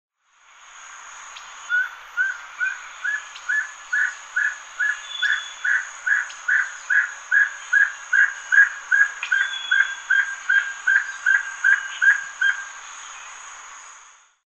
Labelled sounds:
Two-banded Puffbird (Hypnelus bicinctus)
- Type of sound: song
- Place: La Mision Limestone hills, Falcon, Venezuela
- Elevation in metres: 50
- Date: 1997-02-01 09:00
- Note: ID certainty 100%. (Archiv. tape 52 side B track 7 seq. A)